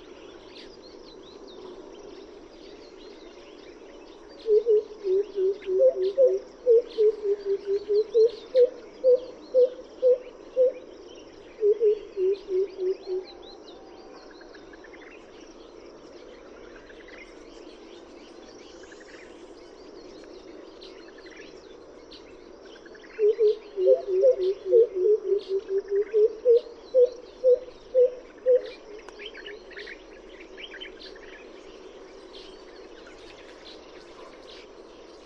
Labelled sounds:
Blue-headed Coucal (Centropus monachus)
- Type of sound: song